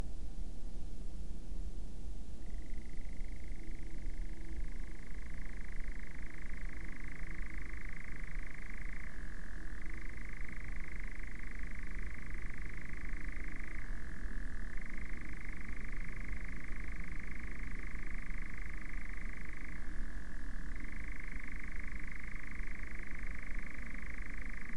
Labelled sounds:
European Nightjar (Caprimulgus europaeus)
- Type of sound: call, song
- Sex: male
- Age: adult
- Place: Bishops Wood, near Chipnall, Shropshire/Staffordshire, England, United Kingdom
- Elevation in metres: 140
- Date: 2020-06-04 03:30
- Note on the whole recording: Song, wing clap and call (display)